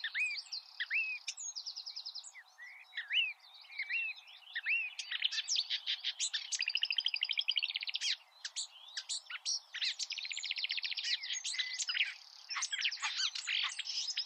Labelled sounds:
Marsh Warbler (Acrocephalus palustris)
- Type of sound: song